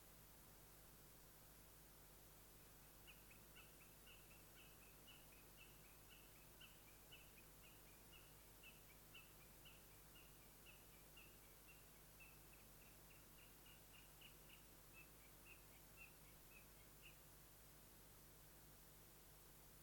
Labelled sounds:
Common Snipe (Gallinago gallinago)
- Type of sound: call
- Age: adult
- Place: Rùm, Highland Council, Scotland, United Kingdom
- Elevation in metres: 10
- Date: 2021-04-25 00:07